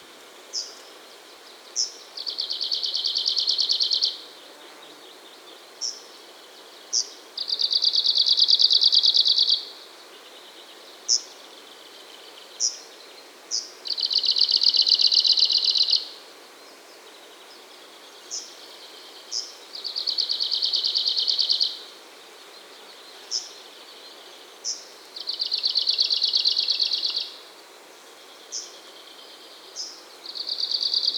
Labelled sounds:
Arctic Warbler (Phylloscopus borealis)
- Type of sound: call, song
- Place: Kabansky District, Buryatia, Russian Federation
- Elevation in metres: 440
- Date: 2019-06-26 05:00